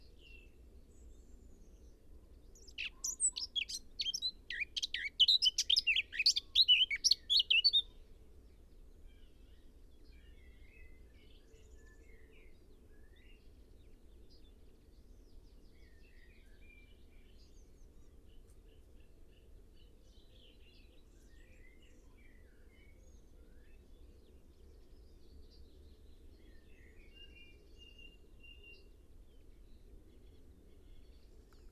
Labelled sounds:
Eurasian Blackcap (Sylvia atricapilla)
- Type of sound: song
- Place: Ryedale District (near West Lutton), North Yorkshire, England, United Kingdom
- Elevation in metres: 100
- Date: 2017-04-25 06:48